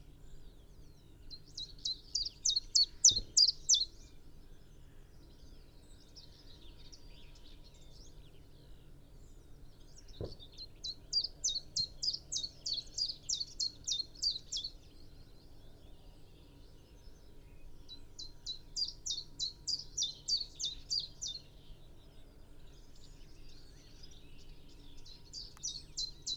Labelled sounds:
Common Chiffchaff (Phylloscopus collybita)
- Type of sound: song